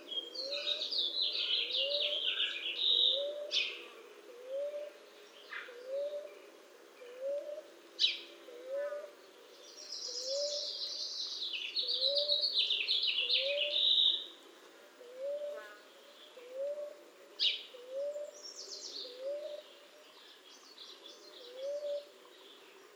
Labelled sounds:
Common Ground Dove (Columbina passerina)
- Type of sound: song